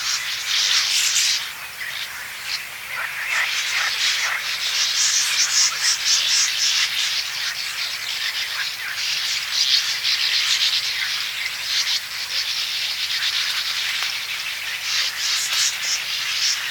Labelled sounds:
Common Starling (Sturnus vulgaris)
- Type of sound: call